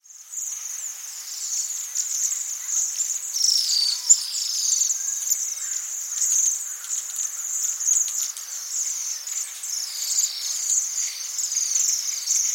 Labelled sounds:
Bohemian Waxwing (Bombycilla garrulus)
- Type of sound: call
- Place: Logan, Cache County, Utah, United States
- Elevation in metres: 1400
- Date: 2013-03-13 12:13
- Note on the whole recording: A flock of about 350 of this species. eBird checklist